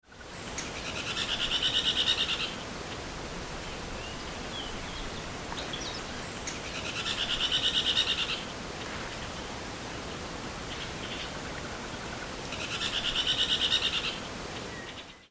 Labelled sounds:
Smoky-brown Woodpecker (Leuconotopicus fumigatus)
- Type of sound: pic and laugh
- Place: Lamanai Outpost Lodge, Belize
- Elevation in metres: 20
- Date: 2011-04-02
- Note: Looped twice